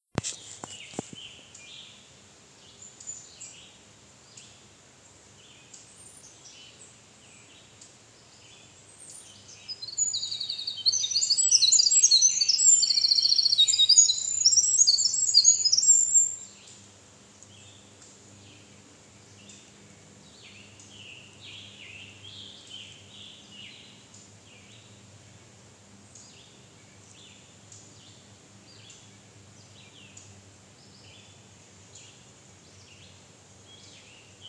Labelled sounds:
Winter Wren (Troglodytes hiemalis)
- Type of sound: song
- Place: Millbury, Worcester, Massachusetts, United States
- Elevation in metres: 170
- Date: 2013-06-15 10:00
- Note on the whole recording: First of this species in this area for me. Not many hemlocks in this area what so over with a scattering here and there. Playback only used once and it was more to confirm what I heard from a distance at first. Bird came right out once it heard playback and almost landed on my boot!